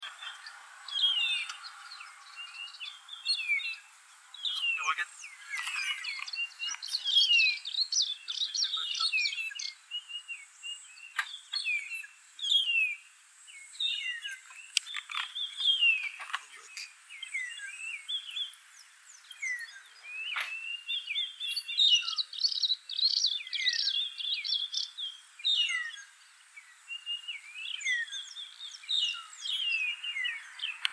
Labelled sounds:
Magpie Shrike (Urolestes melanoleucus)
- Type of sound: call
- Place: Kruger NP, South Africa
- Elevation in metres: 280
- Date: 2019-01-04 09:12